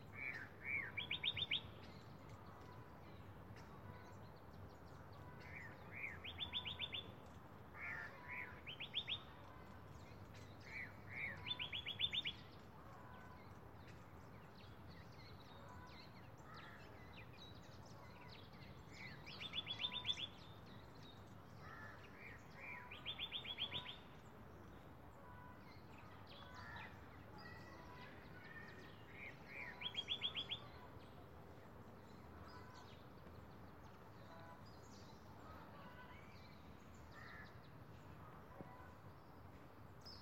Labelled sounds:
Grey-capped Warbler (Eminia lepida)
- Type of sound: call